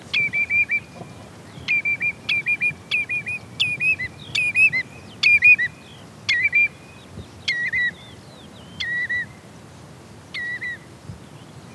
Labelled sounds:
Common Redshank (Tringa totanus)
- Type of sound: alarm call, flight call
- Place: Cabanas de Tavira (near Cabanas), Tavira, Faro, Portugal
- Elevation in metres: 0
- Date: 2019-05-25 10:35